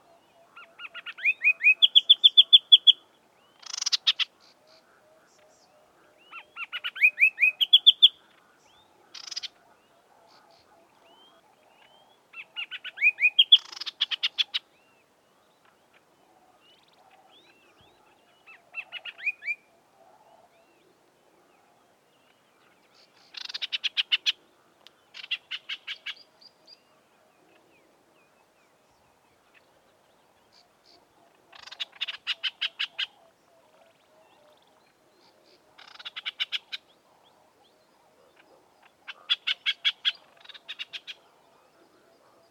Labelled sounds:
Chestnut-vented Warbler (Curruca subcoerulea)
- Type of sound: song